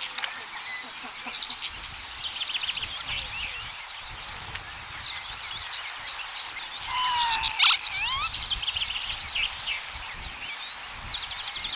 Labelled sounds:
Northern Lapwing (Vanellus vanellus)
- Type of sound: call